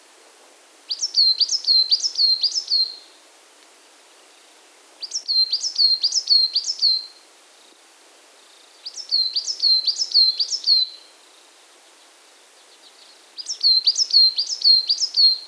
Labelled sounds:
Coal Tit (Periparus ater)
- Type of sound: song
- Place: Gemeinde Brand bei Bludenz (near Brand bei Bludenz), Bludenz, Vorarlberg, Austria
- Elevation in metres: 1600
- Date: 2021-04-23 09:50